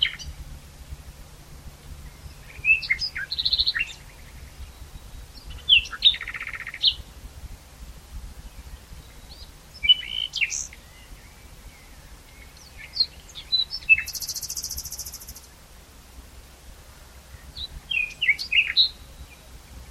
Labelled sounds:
Common Nightingale (Luscinia megarhynchos)
- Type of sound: song